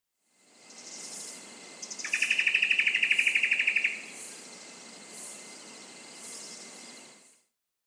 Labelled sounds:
Lewin's Honeyeater (Meliphaga lewinii)
- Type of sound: song
- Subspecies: amphochlora
- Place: Koombooloomba, Tablelands Regional, Queensland, Australia
- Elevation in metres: 700
- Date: 2020-01-19 09:00